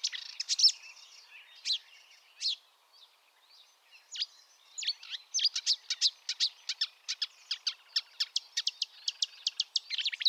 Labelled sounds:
Marsh Warbler (Acrocephalus palustris)
- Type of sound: song